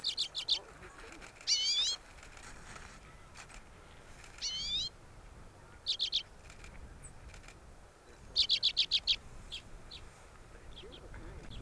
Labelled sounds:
Common Redpoll (Acanthis flammea)
- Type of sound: call, flight call
- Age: adult
- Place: Croton Point Park, Croton, New York, United States
- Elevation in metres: 30
- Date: 2021-02-12 14:00
- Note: Recorded during the "superflight" irruption of 2020-21. About 20 in this location, kept there by people continually putting out seed. Arctic (Hoary) Redpoll also seen in this flock. Many birders present. Other species included Snow Bunting, Horned Lark, Savannah Sparrow, etc